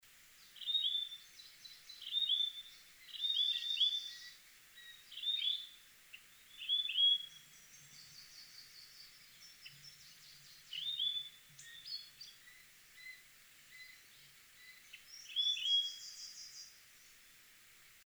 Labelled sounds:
Long-tailed Minivet (Pericrocotus ethologus)
- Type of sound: call
- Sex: male
- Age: adult
- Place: Wuling Shan Nature Reserve, Hebei Province, China
- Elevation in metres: 1700
- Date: 2019-08-18 06:48